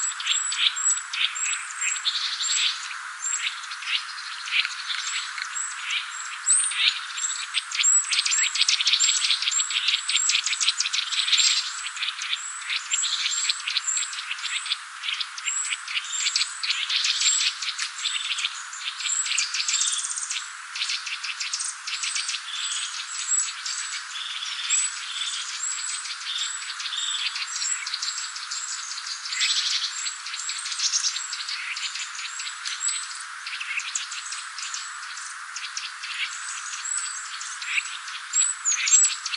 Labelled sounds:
Eurasian Nuthatch (Sitta europaea)
- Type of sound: excited(?) alarmcall